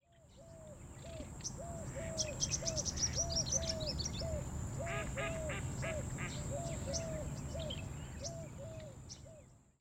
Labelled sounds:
Purple Sunbird (Cinnyris asiaticus)
- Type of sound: song
- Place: Lulu Island, Abu Dhabi, United Arab Emirates
- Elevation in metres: 0
- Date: 2020-12-05 08:30